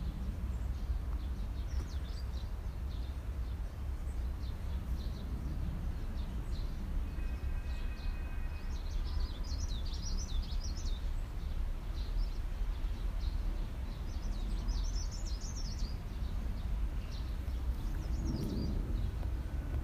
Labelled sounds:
Two-barred Warbler (Phylloscopus plumbeitarsus)
- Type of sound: song